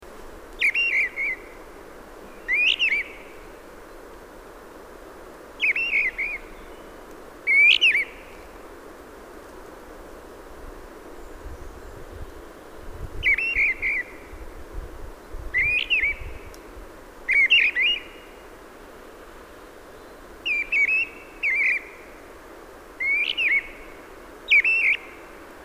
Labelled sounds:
Mistle Thrush (Turdus viscivorus)
- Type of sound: song
- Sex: male
- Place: Tarnawa Wyżna, Bieszczady, Poland
- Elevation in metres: 667
- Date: 2010-04-01 16:00